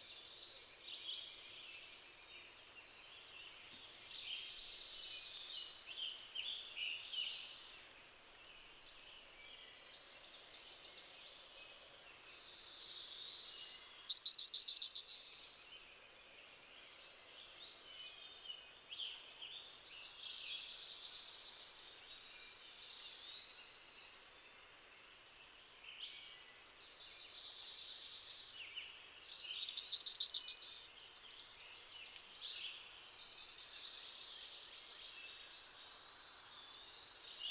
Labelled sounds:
Black-throated Blue Warbler (Setophaga caerulescens)
- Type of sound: song